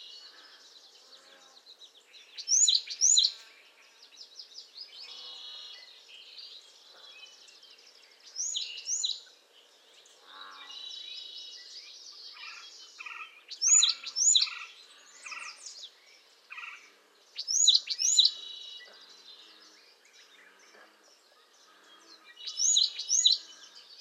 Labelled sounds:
Bewick's Wren (Thryomanes bewickii)
- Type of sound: song